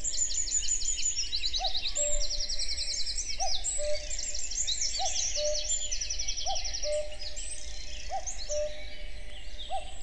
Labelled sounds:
Common Cuckoo (Cuculus canorus)